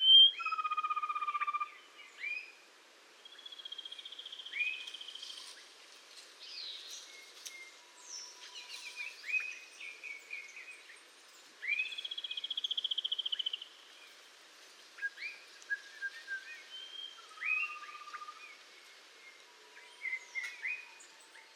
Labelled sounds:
Rufous-and-white Wren (Thryophilus rufalbus)
- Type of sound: song